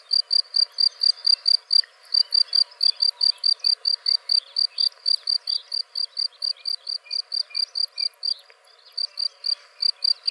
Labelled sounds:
Field Cricket (Gryllus campestris)
- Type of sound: song